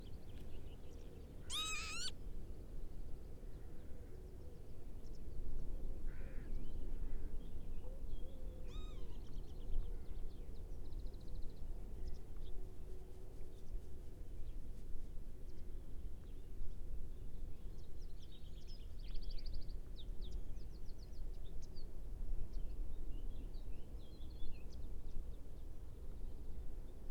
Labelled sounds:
Northern Lapwing (Vanellus vanellus)
- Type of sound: call
- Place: Ryedale District (near West Heslerton), North Yorkshire, England, United Kingdom
- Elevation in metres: 160
- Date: 2016-07-13 06:21